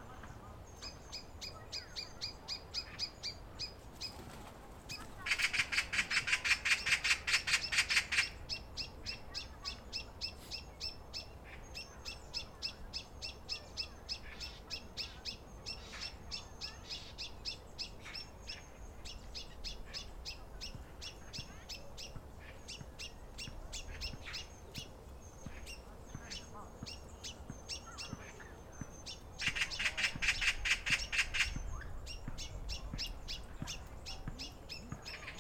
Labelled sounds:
Chinese Nuthatch (Sitta villosa)
- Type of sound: alarm call